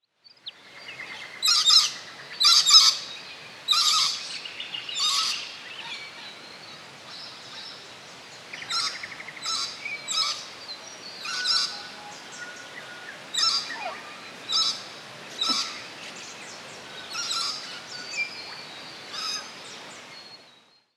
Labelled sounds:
Scaly-breasted Lorikeet (Trichoglossus chlorolepidotus)
- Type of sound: call
- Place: Emu Creek Campsite, Benarkin State Forest, Queensland, Australia
- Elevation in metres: 170
- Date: 2018-09-12 08:00